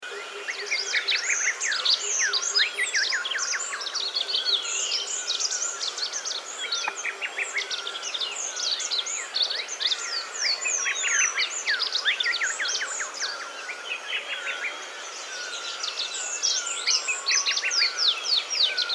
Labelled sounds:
Olive-backed Pipit (Anthus hodgsoni)
- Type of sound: song
- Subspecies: hodgsoni
- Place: Eaglenest Wildlife Sanctuary, Arunachal Pradesh, India
- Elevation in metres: 2200
- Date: 2013-05-01 07:07
- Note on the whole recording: Singing from a treetop near Lama camp